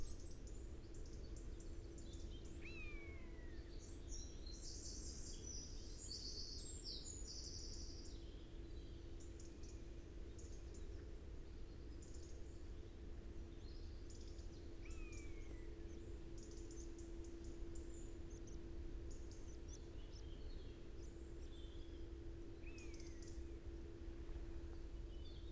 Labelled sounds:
Common Buzzard (Buteo buteo)
- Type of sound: call, flight call
- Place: Ryedale District (near West Lutton), North Yorkshire, England, United Kingdom
- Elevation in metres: 100
- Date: 2016-09-20 07:58
- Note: Buzzard call ... not filtered ... parabolic ... background noise